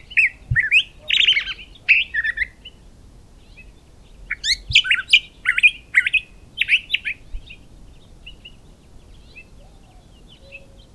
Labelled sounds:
Curve-billed Thrasher (Toxostoma curvirostre)
- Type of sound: song